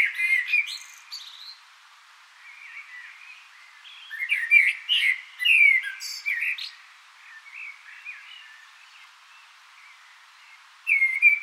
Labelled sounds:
Common Blackbird (Turdus merula)
- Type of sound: song